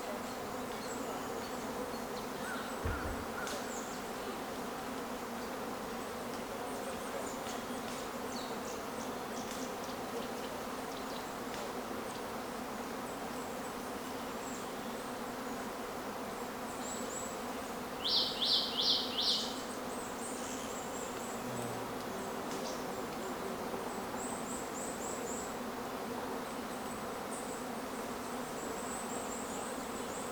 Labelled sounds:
Eastern Crowned Warbler (Phylloscopus coronatus)
- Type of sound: song